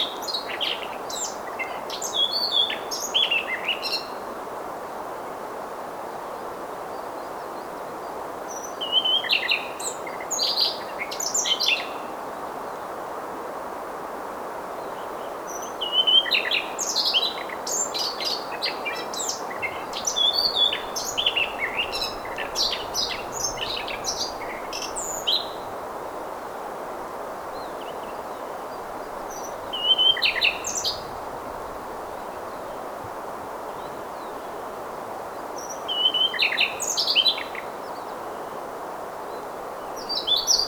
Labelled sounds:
Siberian Rubythroat (Calliope calliope)
- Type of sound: song